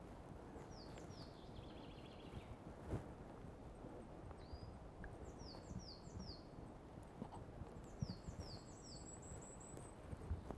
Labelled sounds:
Willow Tit (Poecile montanus)
- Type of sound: song
- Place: Myslivka, Dolyns'kyi district, Ivano-Frankivsk Oblast, Ukraine
- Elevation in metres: 1300
- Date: 2023-04-29 12:00